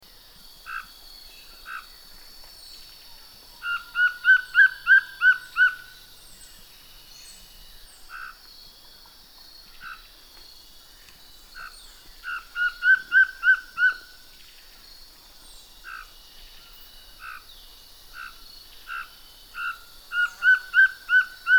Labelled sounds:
Wing-barred Piprites (Piprites chloris)
- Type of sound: song
- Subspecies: tschudii
- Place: Wildsumaco, 5km NW Guagua Sumaco, Napo, Ecuador
- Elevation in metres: 1300
- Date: 2011-01-26 08:50
- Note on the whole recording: song in response to playback